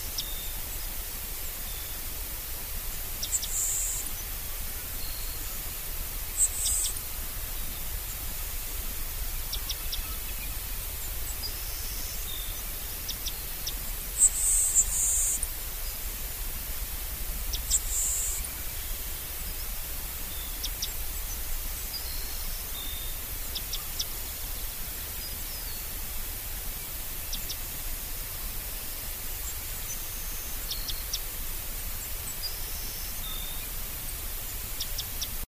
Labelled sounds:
Sedge Wren (Cistothorus stellaris)